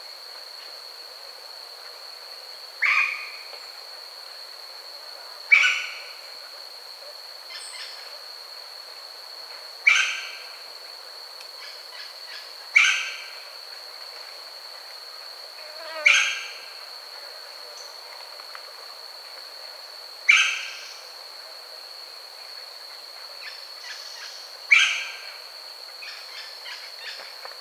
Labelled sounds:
Greater Yellownape (Chrysophlegma flavinucha)
- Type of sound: call, song
- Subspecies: styani
- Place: Jianfengling, Hainan, China
- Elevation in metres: 1000
- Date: 2018-12-07 10:30
- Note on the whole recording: loud single-note calls